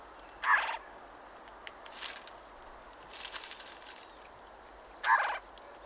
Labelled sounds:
Eurasian Jay (Garrulus glandarius)
- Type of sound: call
- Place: Straumsbukta SNI, Norway
- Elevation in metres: 10
- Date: 2013-10-19 08:00
- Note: Zoom H6 Telinga PIP stereo